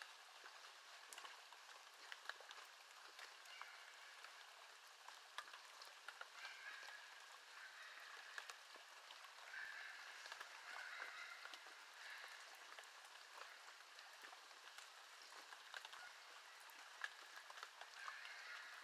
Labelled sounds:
Eared Quetzal (Euptilotis neoxenus)
- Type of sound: song